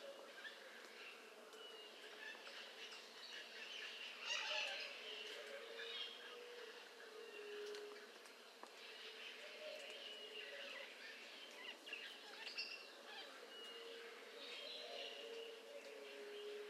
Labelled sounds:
White-fronted Amazon (Amazona albifrons)
- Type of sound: call